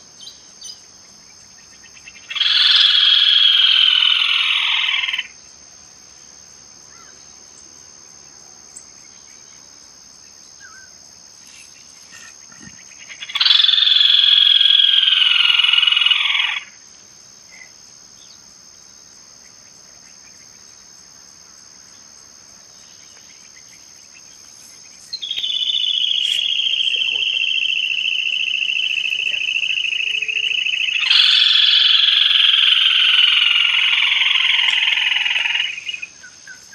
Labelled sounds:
Rufous-sided Crake (Laterallus melanophaius)
- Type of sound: song